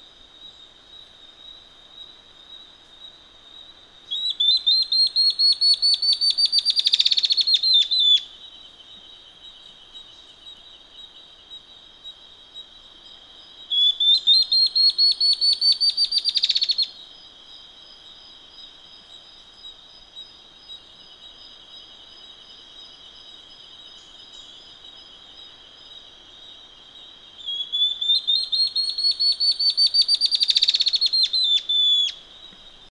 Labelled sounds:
Ocellated Antbird (Phaenostictus mcleannani)
- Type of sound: song